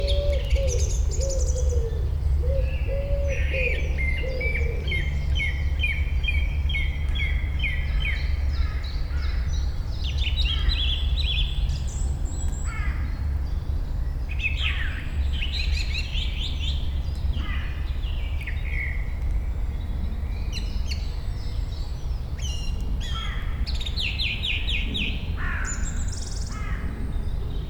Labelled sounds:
Song Thrush (Turdus philomelos)
- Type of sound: song
- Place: Vorselaar, Antwerpen, Vlaanderen, Belgium
- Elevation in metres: 10
- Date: 2017-04-01 16:30